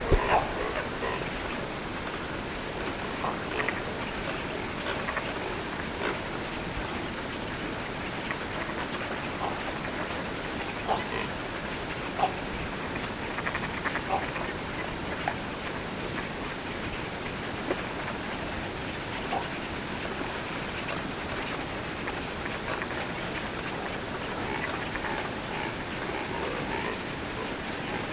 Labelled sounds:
Neotropic Cormorant (Nannopterum brasilianum)
- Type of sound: call
- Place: Lake Patagonia, Santa Cruz County, Arizona, United States
- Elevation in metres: 1200
- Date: 2018-03-01 18:18